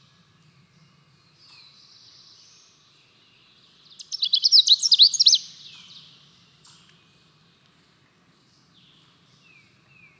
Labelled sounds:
Canada Warbler (Cardellina canadensis)
- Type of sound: song